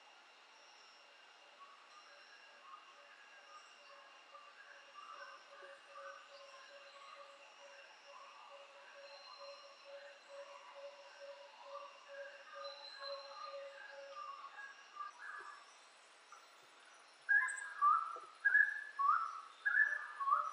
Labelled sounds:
Tawny-bellied Screech Owl (Megascops watsonii)
- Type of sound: song